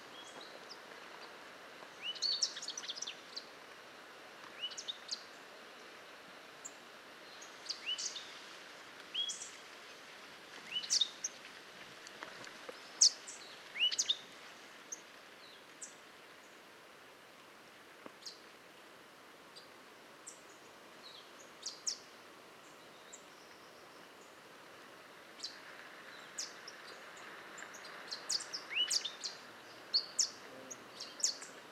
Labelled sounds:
White-vented Euphonia (Euphonia minuta)